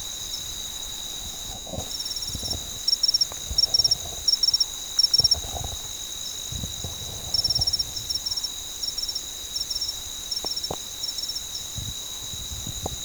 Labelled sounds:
Ectatoderus guichardi
- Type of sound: calling song